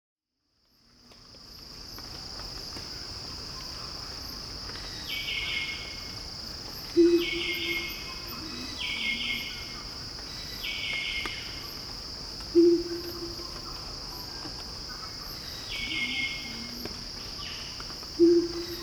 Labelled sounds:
Ivory-billed Coucal (Centropus menbeki)
- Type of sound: song
- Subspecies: menbeki
- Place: near Malagufuk, Klasow Valley, Sorong, Papua Barat, Indonesia
- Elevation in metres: 100
- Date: 2019-08-19 07:30
- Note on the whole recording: Series starting with single notes, then building to phrases with two, three, four, five and finally six notes